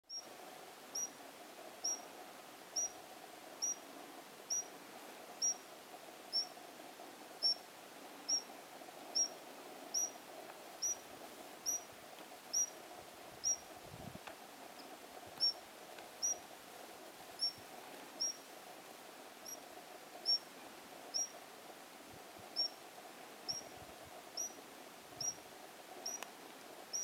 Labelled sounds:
Giant Hummingbird (Patagona gigas)
- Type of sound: call
- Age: adult
- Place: Catac, Recuay, Áncash, Peru
- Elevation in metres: 4300
- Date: 2019-10-30 12:00